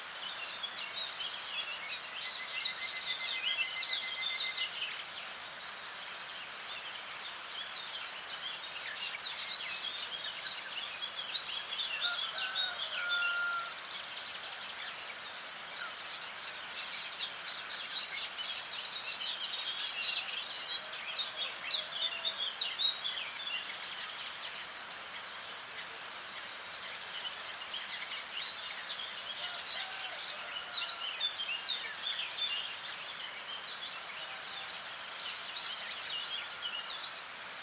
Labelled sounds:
Eastern Olivaceous Warbler (Iduna pallida)
- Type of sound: song